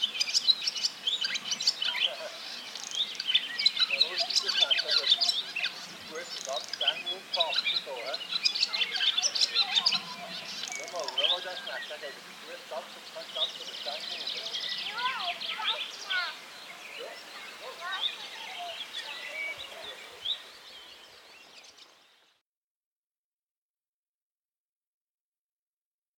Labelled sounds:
Barn Swallow (Hirundo rustica)
- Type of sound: song